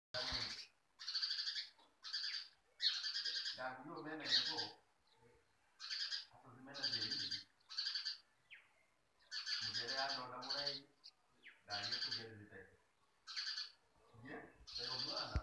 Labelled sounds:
House Sparrow (Passer domesticus)
- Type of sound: call
- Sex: female
- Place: tawi conservancy, amboseli, Kenya
- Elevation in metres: 1200
- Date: 2017-06-06 07:30
- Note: an excited bird calling from the top of a roof